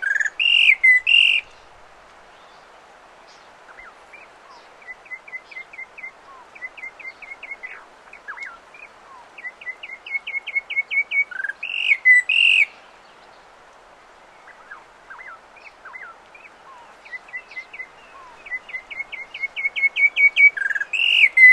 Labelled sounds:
White-browed Robin-Chat (Cossypha heuglini)
- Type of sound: song